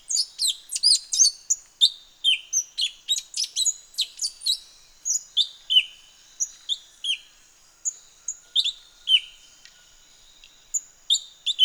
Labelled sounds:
Orange-throated Tanager (Wetmorethraupis sterrhopteron)